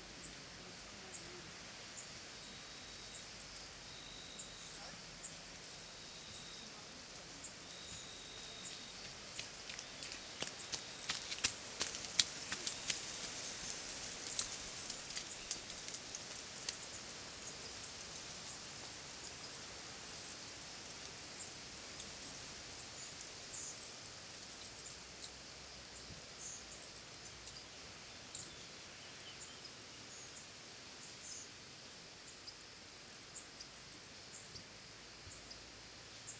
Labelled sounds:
Mediterranean Flycatcher (Muscicapa tyrrhenica)
- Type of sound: call